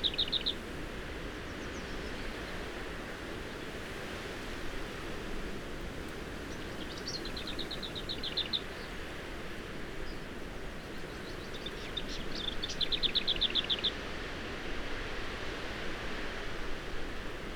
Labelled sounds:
Lesser Whitethroat (Curruca curruca)
- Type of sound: song